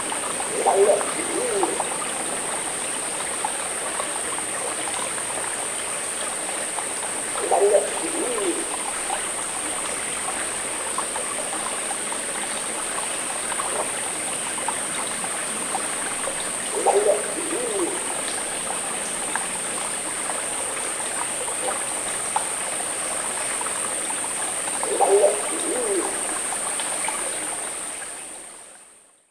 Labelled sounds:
Wompoo Fruit Dove (Ptilinopus magnificus)
- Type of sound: song